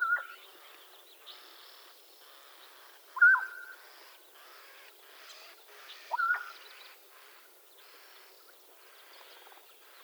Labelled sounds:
Mountain Quail (Oreortyx pictus)